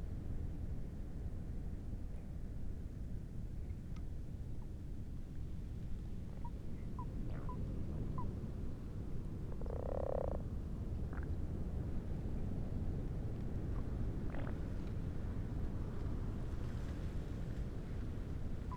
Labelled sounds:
Common Frog (Rana temporaria)
- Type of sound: advertisement call